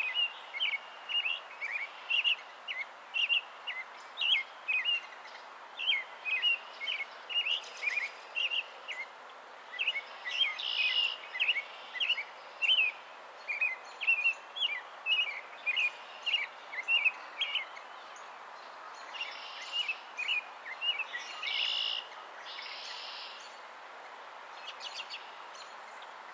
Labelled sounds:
American Robin (Turdus migratorius)
- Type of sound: song